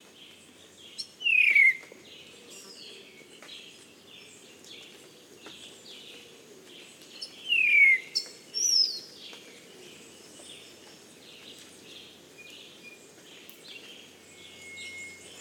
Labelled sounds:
Grey Trembler (Cinclocerthia gutturalis)
- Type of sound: song
- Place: Edmond Forest Reserve, St Lucia
- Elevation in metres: 420
- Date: 2005-07-09 15:00